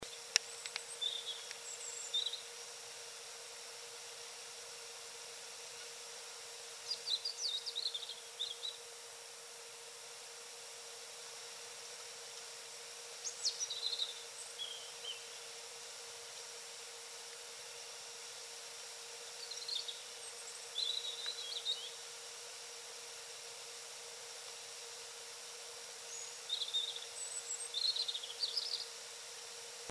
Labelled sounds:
European Robin (Erithacus rubecula)
- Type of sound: song
- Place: Hinter-See near Ramsau, Germany
- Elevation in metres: 800
- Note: Natural song from bird in coniferous forest. Recorded with inferior equipment